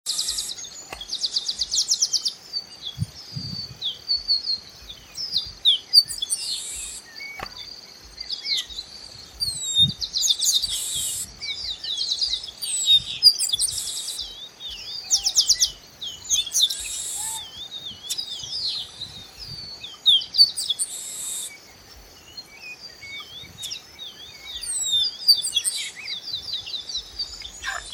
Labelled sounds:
Chestnut-capped Blackbird (Chrysomus ruficapillus)
- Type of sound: flight call, song
- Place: Piscicultura - Goiânia, Goiânia, Goiás, Brazil
- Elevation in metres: 700
- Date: 2017-10-01 15:19